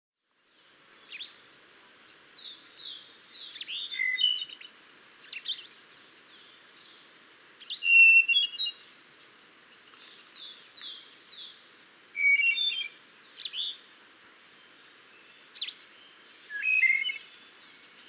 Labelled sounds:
Ruddy-capped Nightingale-Thrush (Catharus frantzii)